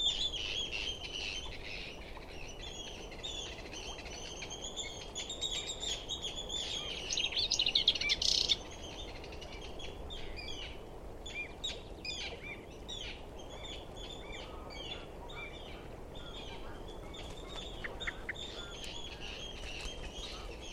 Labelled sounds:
Arctic Tern (Sterna paradisaea)
- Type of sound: call